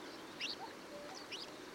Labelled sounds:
Richard's Pipit (Anthus richardi)
- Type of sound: flight call
- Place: Bayan-Uul, Dornod, Mongolia
- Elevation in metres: 850
- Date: 2018-06-26 17:00